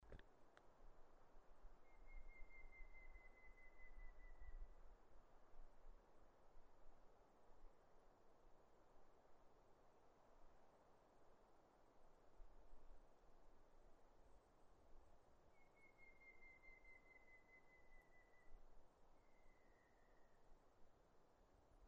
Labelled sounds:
Montezuma Quail (Cyrtonyx montezumae)
- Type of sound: call
- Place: Sawmill Canyon (Huachuca Mountains), Cochise County, Arizona, United States
- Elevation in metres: 1900
- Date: 2017-03-20 12:30
- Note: The best sound in this sub-par cut is the female call of the Montezuma Quail. She was calling quite emphatically, and at least 2-3 males were responding in the immediate area. Noice!!!